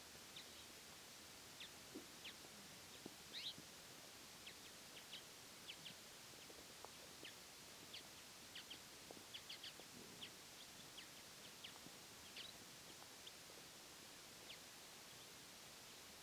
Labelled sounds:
Twite (Linaria flavirostris)
- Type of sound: flight call, nocturnal flight call
- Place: Chandmani, Khovd, Mongolia
- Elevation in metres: 3200
- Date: 2022-09-02 06:00